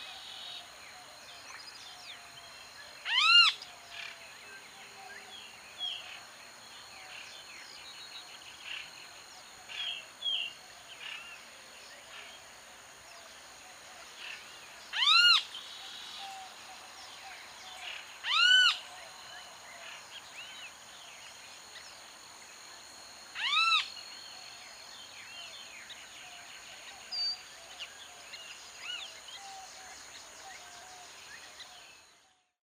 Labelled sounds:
Great Kiskadee (Pitangus sulphuratus)
- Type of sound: call